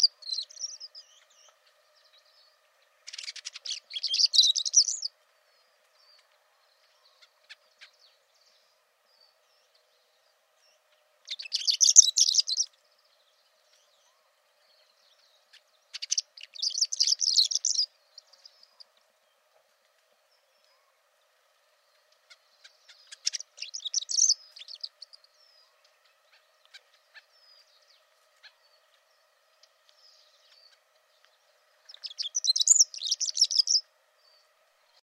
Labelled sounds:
Cinnamon-breasted Bunting (Emberiza tahapisi)